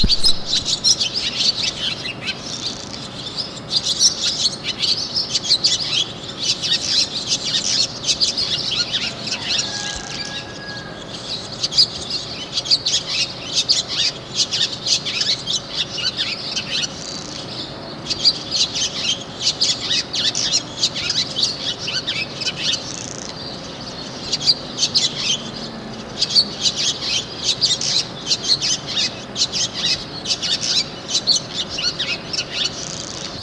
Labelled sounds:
Barn Swallow (Hirundo rustica)
- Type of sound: call, song
- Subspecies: gutturalis
- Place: Pyeongchang-gun, Gangwon-do, South Korea
- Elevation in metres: 300
- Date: 2023-04-23 05:10